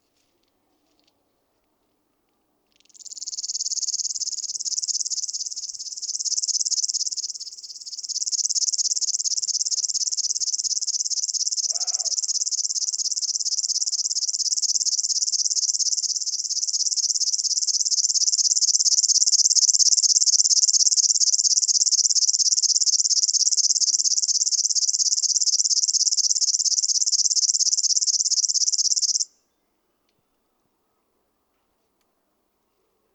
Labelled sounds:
River Warbler (Locustella fluviatilis)
- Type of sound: song
- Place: Rankhyttan, Falun Municipality, Dalarnas län, Sweden
- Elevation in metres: 130
- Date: 2020-06-21 00:10
- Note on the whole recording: A roedeer in the background. 40 cm parabola with Sony PCM-M10, bird at approx 15 m distance